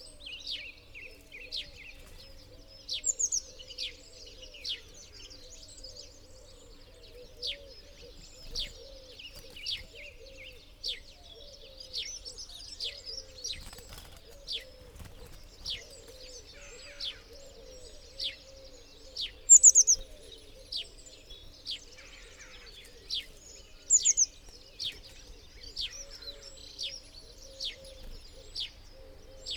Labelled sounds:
Eurasian Tree Sparrow (Passer montanus)
- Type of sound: call